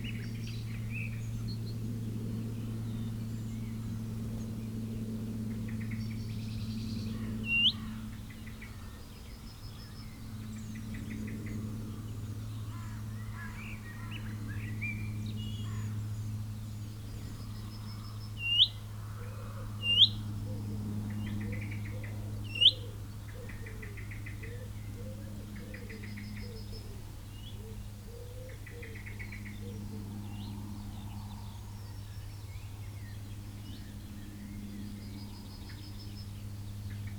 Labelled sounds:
Willow Warbler (Phylloscopus trochilus)
- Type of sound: call